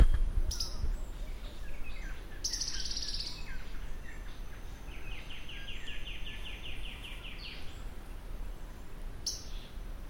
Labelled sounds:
Buff-banded Thicketbird (Cincloramphus bivittatus)
- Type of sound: call
- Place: Camplong, Timor, Indonesia
- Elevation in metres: 220
- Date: 2013-08-25 10:00